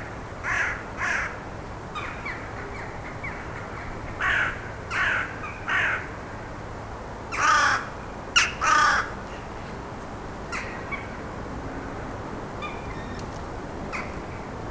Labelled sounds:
Hooded Crow (Corvus cornix)